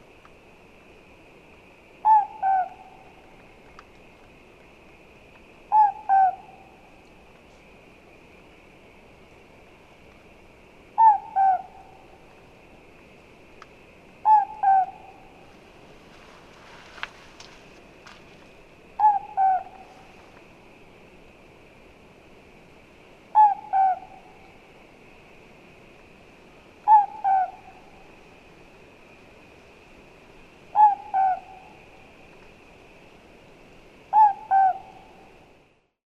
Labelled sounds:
Morepork (Ninox novaeseelandiae)
- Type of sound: song